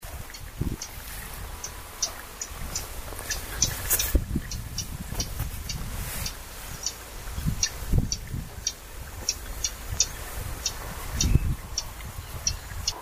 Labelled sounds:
Dusky Warbler (Phylloscopus fuscatus)
- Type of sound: call
- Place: Campagnola Emilia, Provincia di Reggio Emilia, Emilia-Romagna, Italy
- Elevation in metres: 20
- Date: 2017-10-01 15:41